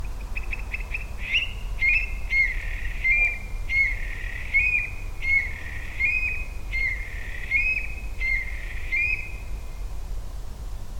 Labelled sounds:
Eurasian Stone-curlew (Burhinus oedicnemus)
- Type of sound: call, flight call
- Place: Arrondissement de Poitiers (near Liniers), Vienne, Nouvelle-Aquitaine, France
- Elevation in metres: 130
- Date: 2023-04-05 03:30